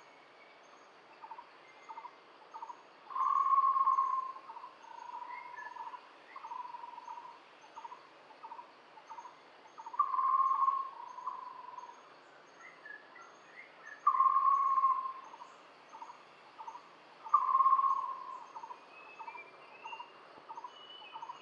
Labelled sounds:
Blue-throated Barbet (Psilopogon asiaticus)
- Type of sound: song